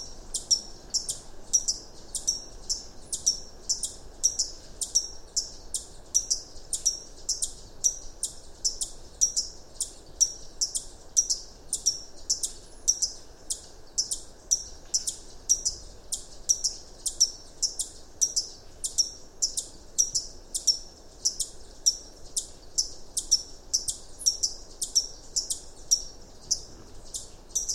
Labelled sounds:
Mexican Violetear (Colibri thalassinus)
- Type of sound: song